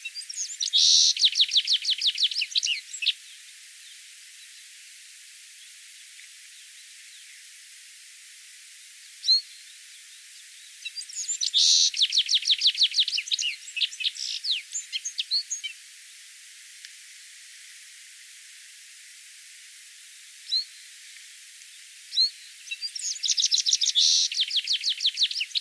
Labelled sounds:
Citril Finch (Carduelis citrinella)